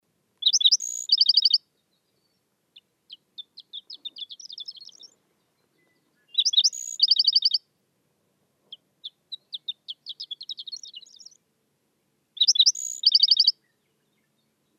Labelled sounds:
Black-throated Sparrow (Amphispiza bilineata)
- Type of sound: song
- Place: n. of Jungo Rd, Humboldt County, Nevada, United States
- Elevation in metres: 1400
- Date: 2019-06-14 07:41